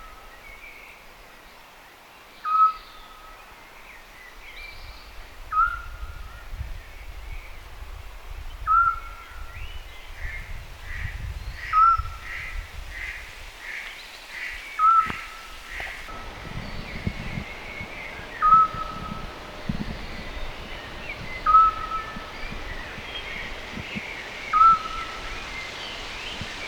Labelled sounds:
Eurasian Scops Owl (Otus scops)
- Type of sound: song